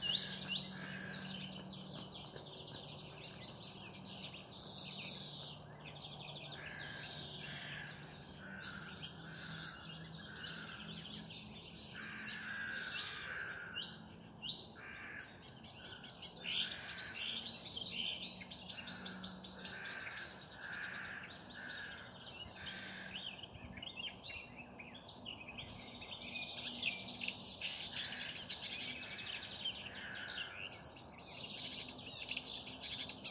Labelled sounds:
Marsh Warbler (Acrocephalus palustris)
- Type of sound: song